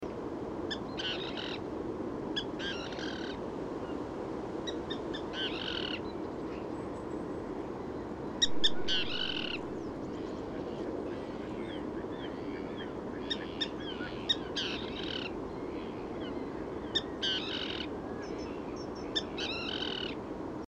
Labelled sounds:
Water Rail (Rallus aquaticus)
- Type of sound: song
- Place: Epping Forest District (near Waltham Abbey), Essex, England, United Kingdom
- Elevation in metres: 20
- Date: 2017-11-09 17:00